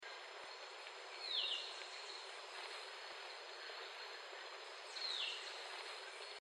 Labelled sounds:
Band-tailed Manakin (Pipra fasciicauda)
- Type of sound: song
- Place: Estrada para comunidade Menino Jesus, Brazil
- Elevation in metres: 30
- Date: 2014-02-14 09:30